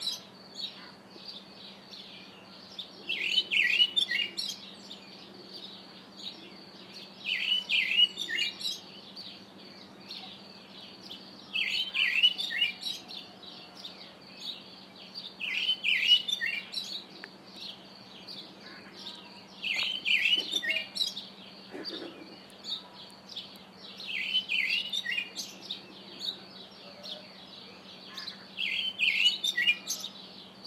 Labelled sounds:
Karoo Thrush (Turdus smithi)
- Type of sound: song